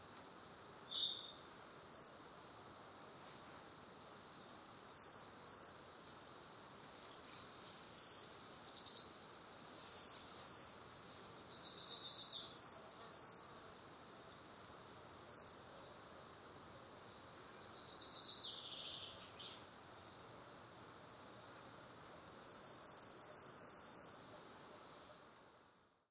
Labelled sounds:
Coal Tit (Periparus ater)
- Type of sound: call, song
- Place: Lées-Athas, Pyrénées-Atlantiques, Nouvelle-Aquitaine, France
- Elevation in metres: 1400
- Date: 2020-07-26 17:30
- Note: Mixed mountain forest : beeches and firs